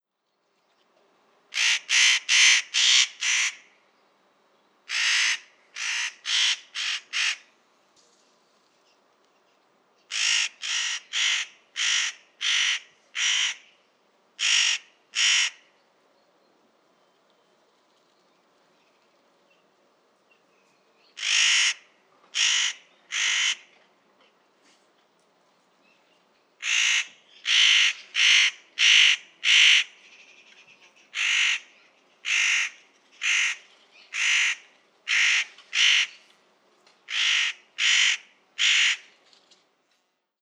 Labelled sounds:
Spotted Nutcracker (Nucifraga caryocatactes)
- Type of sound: call
- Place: Umeå stad, Västerbottens län, Sweden
- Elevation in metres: 10
- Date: 2022-07-20 07:00